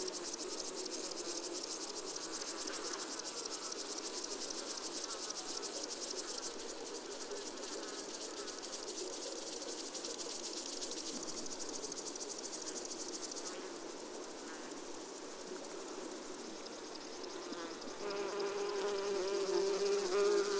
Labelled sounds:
Chorthippus apricarius
- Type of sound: calling song